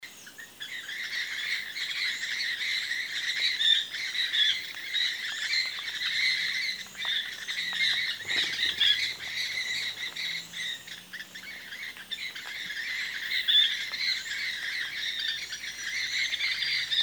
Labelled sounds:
Blue-fronted Parrotlet (Touit dilectissimus)
- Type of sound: flight call, song
- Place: Altos del Torreón, Altos de Cerro Azul, Panama
- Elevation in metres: 800
- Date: 2013-07-16 17:00
- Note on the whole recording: Continuation of XC144007 A flock of about 15 birds which had gathered together in thick mist before going off to roost. In low trees, flying excitedly from branch to branch and calling incessantly. The wing beats are audible, sounding at times more like rapid woodpecking. Birds eventually fly off, circle round and pass overhead. Also sounds of dripping water